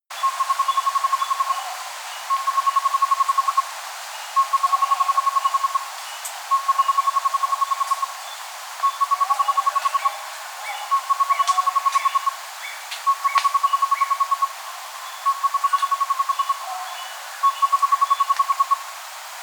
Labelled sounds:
Yellow-rumped Tinkerbird (Pogoniulus bilineatus)
- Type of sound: song
- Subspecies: fischeri
- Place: Unguja Ukuu (western part of Jozani NP_rarely visited_includes birds from just outside the forest), Tanzania
- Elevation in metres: 35
- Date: 2021-01-25 09:54